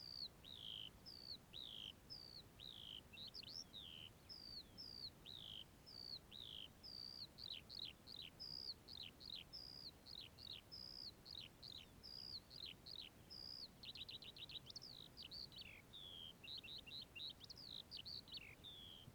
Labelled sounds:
Eurasian Skylark (Alauda arvensis)
- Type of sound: song